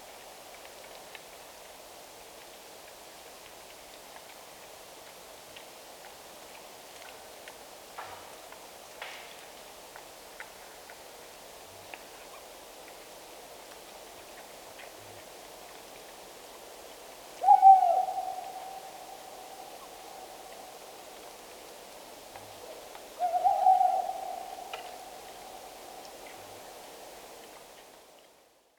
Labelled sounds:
Tawny Owl (Strix aluco)
- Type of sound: song